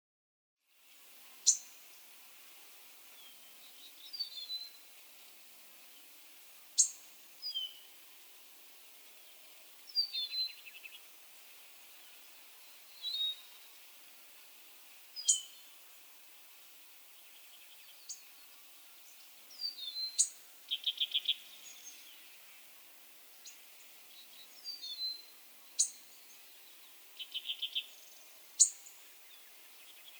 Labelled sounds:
Virginia's Warbler (Leiothlypis virginiae)
- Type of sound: call
- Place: NF Road 626, Mt Ord, near Sunflower, Maricopa Co, Arizona, United States
- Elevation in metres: 1800
- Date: 2013-04-20 12:08